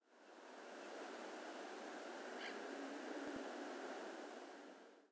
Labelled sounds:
Black-headed Gull (Chroicocephalus ridibundus)
- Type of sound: flight call, nocturnal flight call
- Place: Tychy Hetmańska (near Tychy), Tychy, śląskie, Poland
- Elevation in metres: 260
- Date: 2020-07-10 00:09